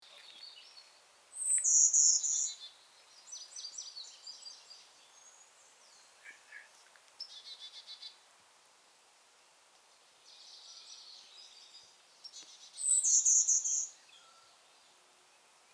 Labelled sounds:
Golden-winged Warbler (Vermivora chrysoptera)
- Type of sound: song
- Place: Eagle Creek Park Marina, Marion County, Indiana, United States
- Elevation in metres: 240
- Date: 2018-05-07 10:00
- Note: Adult male singing about 25 feet directly overhead. High pass filter and very minor noise reduction in Audacity